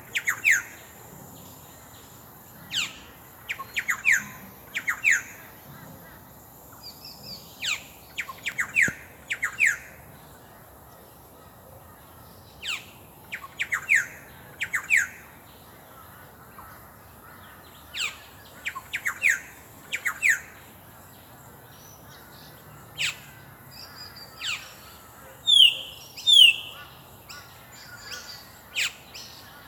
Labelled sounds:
Australasian Figbird (Sphecotheres vieilloti)
- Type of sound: song